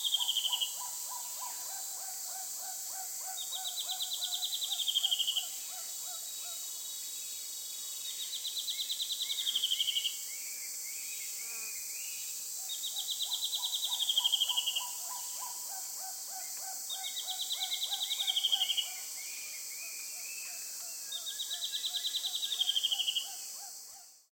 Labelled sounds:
Rufous-faced Antbird (Myrmelastes rufifacies)
- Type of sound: song